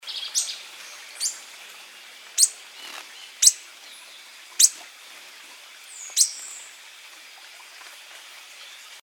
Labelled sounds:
Koepcke's Hermit (Phaethornis koepckeae)
- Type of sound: call
- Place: Tunnel in Cordillera Escalera, San Martin, Peru
- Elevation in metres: 1100
- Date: 2013-07-05 06:30
- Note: Natural calls from a bird as it approached me to investigate, then zipping away. Gully with dense humid vegetation near tunnel entrance in upper tropical forest